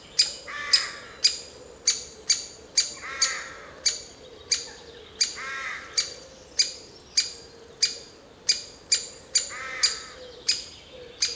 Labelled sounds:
Great Spotted Woodpecker (Dendrocopos major)